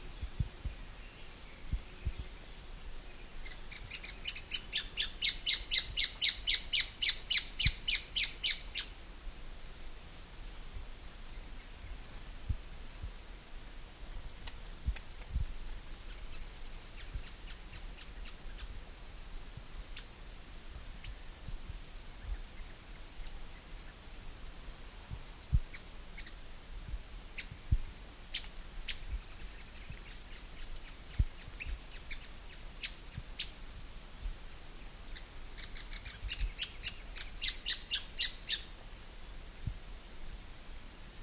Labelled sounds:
White-throated Tyrannulet (Mecocerculus leucophrys)
- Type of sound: song
- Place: Soatá, Alto Onzaga, Santander, Colombia
- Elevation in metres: 2500
- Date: 2005-10-02 6:55
- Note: Una pareja en la parte alta de un roble, brincando entre ramas